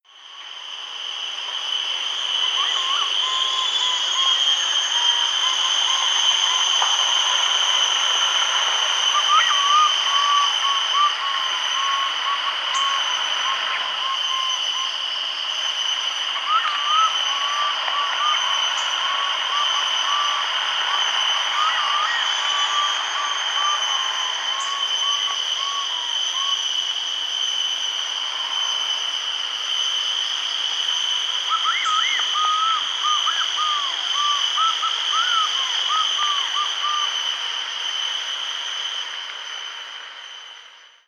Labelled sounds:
Cinnamon-headed Green Pigeon (Treron fulvicollis)
- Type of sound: song
- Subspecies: fulvicollis
- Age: adult
- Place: Pulau Ubin, Singapore
- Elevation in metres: 0
- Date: 2020-11-26 09:30